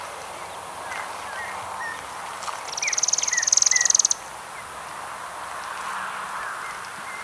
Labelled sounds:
Chestnut-winged Cinclodes (Cinclodes albidiventris)
- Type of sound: song
- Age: adult
- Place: Papallacta Pass, Napo, Ecuador
- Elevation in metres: 4100
- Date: 2021-12-14 18:30
- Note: About 3m away, displaying atop a rock in paramo